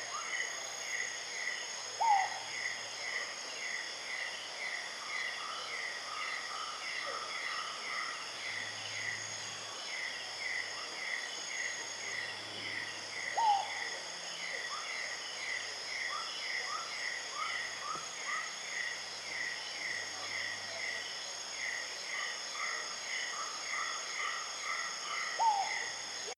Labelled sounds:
Collared Scops Owl (Otus lettia)
- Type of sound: song